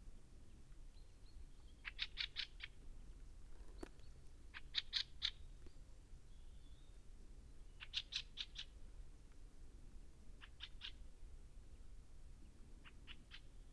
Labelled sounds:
Fieldfare (Turdus pilaris)
- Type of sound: call